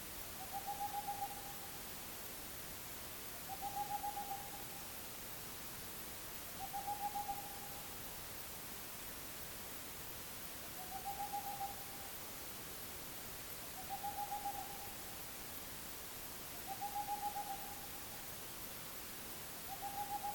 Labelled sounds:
Boreal Owl (Aegolius funereus)
- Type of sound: song